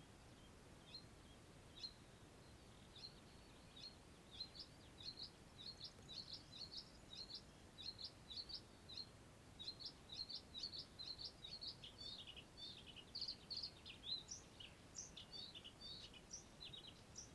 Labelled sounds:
Bluethroat (Luscinia svecica)
- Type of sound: song